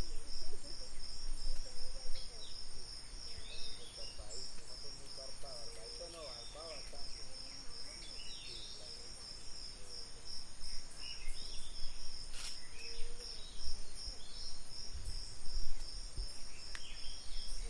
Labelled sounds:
Purple Honeycreeper (Cyanerpes caeruleus)
- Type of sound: call